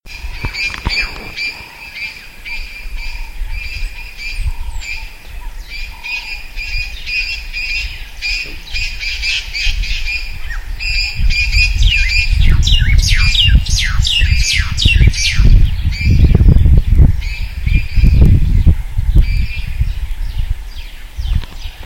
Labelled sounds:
Brown-necked Parrot (Poicephalus fuscicollis)
- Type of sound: call
- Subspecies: suahelicus
- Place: Liwonde National Park, Machinga, Southern Region, Malawi
- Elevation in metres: 500
- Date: 2012-03-01 18:00
- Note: 2 birds coming in to roost